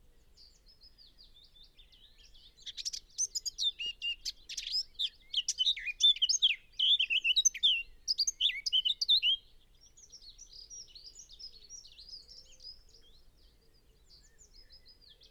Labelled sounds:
Eurasian Blackcap (Sylvia atricapilla)
- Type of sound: song
- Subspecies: atricapilla
- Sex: male
- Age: adult
- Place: Ryedale District (near West Lutton), North Yorkshire, England, United Kingdom
- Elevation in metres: 90
- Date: 2022-05-08 07:38